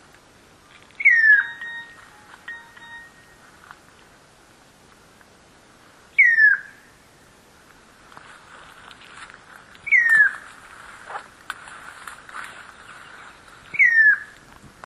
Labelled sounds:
Chestnut-crowned Antpitta (Grallaria ruficapilla)